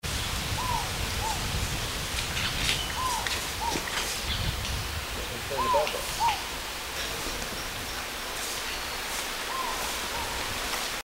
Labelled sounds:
Inca Dove (Columbina inca)
- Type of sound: call
- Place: La Ensenada, Costa Rica
- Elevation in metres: 10
- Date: 2014-01-17 09:30